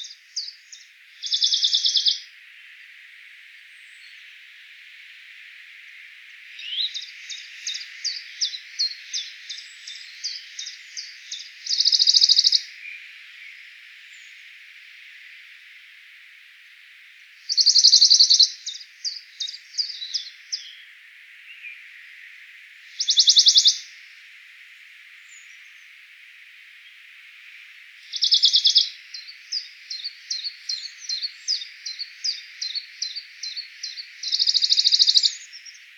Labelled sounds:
Western Bonelli's Warbler (Phylloscopus bonelli)
- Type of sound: song